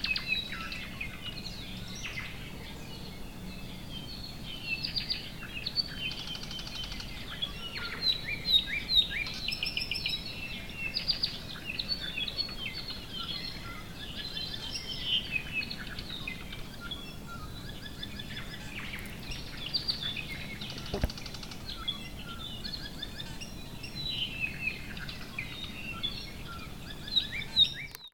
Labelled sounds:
Hawaii Akepa (Loxops coccineus)
- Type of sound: song